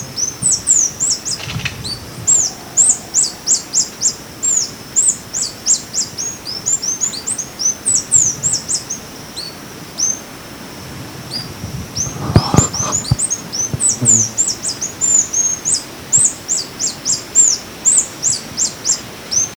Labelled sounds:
Reddish Hermit (Phaethornis ruber)
- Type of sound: song